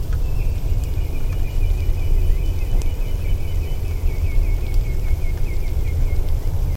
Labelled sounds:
Greater Yellowlegs (Tringa melanoleuca)
- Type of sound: song
- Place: Wood Buffalo (near Fort McMurray), Division No. 16, Alberta, Canada
- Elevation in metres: 260
- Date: 2015-05-08 22:00
- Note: bird not seen, at dusk, near water Maybe the same bird than the previous recording ? it was 5 minutes after the first recording. Thanks!